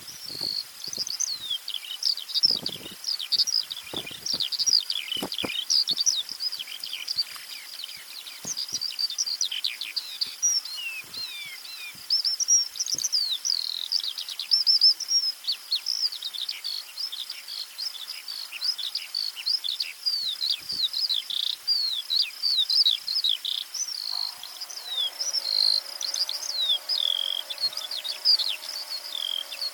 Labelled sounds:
Eurasian Skylark (Alauda arvensis)
- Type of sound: song